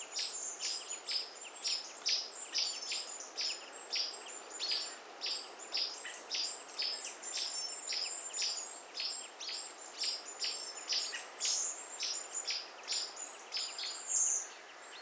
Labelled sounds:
Cetti's Warbler (Cettia cetti)
- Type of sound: aberrant, alarm call, call
- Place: Armorique Natural Regional Park (near Ouessant), Finistère, Bretagne, France
- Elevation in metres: 30
- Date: 2021-11-11 08:00